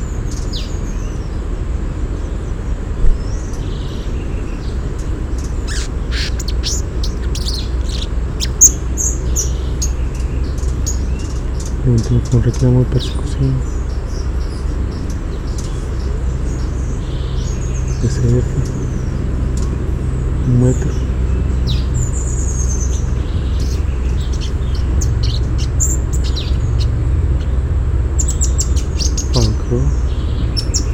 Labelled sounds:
Scaly-breasted Hummingbird (Phaeochroa cuvierii)
- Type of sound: song